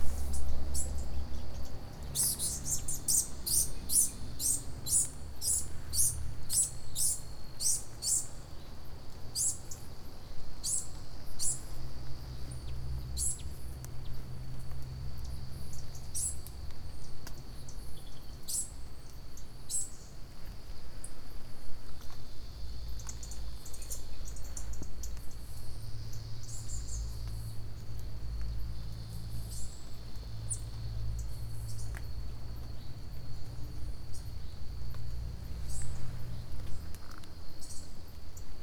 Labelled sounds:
Three-striped Warbler (Basileuterus tristriatus)
- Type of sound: call